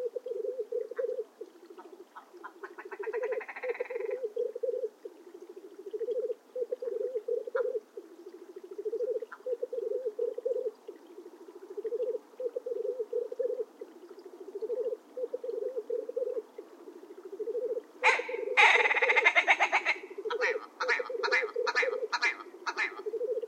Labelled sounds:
Black Grouse (Lyrurus tetrix)